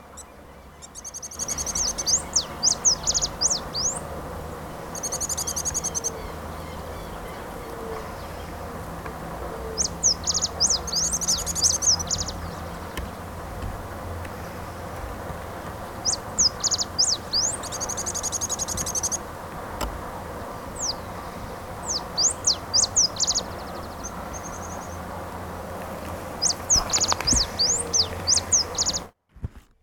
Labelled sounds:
Ringed Warbling Finch (Microspingus torquatus)
- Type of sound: song
- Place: Mina Clavero, Córdoba, Argentina
- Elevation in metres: 900
- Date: 2021-10-09 07:00
- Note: Camino a la Gloria a 1km del Arroyo de los Sauces (Puente)